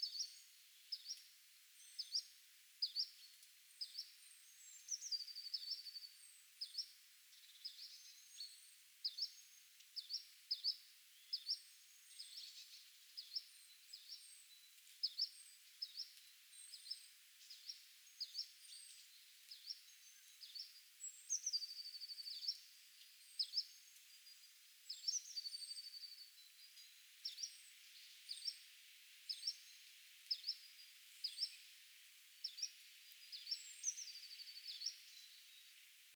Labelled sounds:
Hume's Leaf Warbler (Phylloscopus humei)